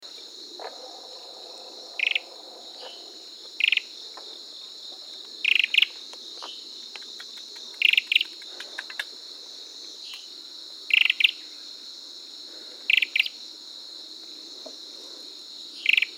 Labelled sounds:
Okinawa Robin (Larvivora namiyei)
- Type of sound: call
- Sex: male
- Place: Oku area, Kunigami, Okinawa Prefecture, Japan
- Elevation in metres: 190
- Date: 2013-06-13 06:51
- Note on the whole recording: Calls of an immature male made from the top of a short small tree trunk, about 50cm off the forest floor